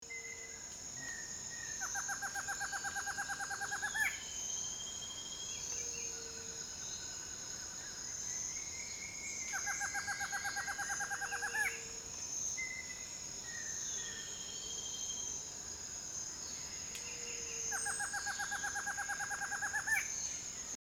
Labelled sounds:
Black-crowned Antshrike (Thamnophilus atrinucha)
- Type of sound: call
- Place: Pipeline road - begin, Panama
- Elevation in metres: 70
- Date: 2013-04-24 09:00